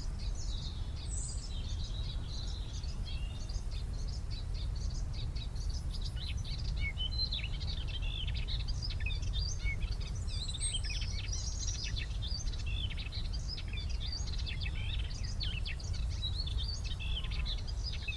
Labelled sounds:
Melodious Warbler (Hippolais polyglotta)
- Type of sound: Various songs types